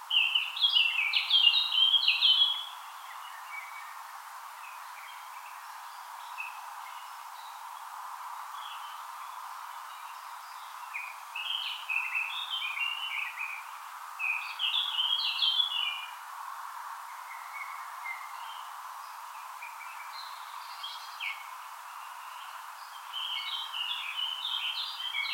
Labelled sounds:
Eurasian Blackcap (Sylvia atricapilla)
- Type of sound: song